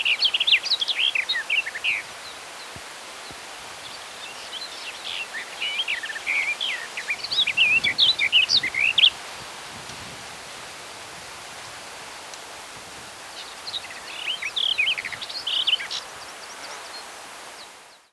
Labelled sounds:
Garden Warbler (Sylvia borin)